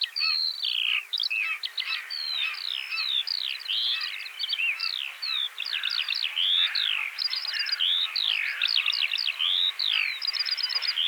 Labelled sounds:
Eurasian Skylark (Alauda arvensis)
- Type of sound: song